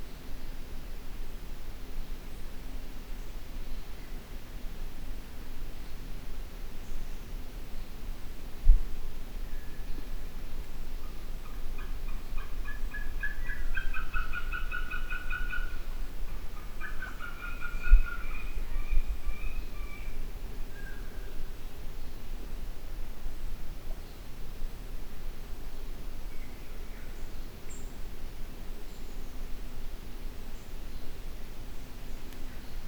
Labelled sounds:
White-tailed Eagle (Haliaeetus albicilla)
- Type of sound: call